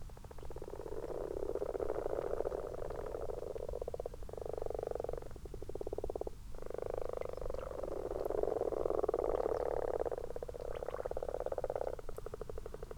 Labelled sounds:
Common Frog (Rana temporaria)
- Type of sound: advertisement call